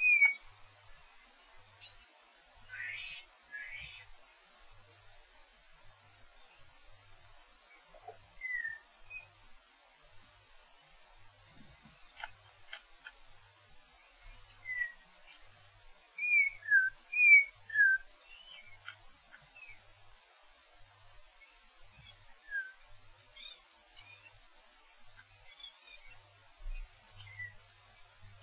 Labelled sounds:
Orange-backed Troupial (Icterus croconotus)
- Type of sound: song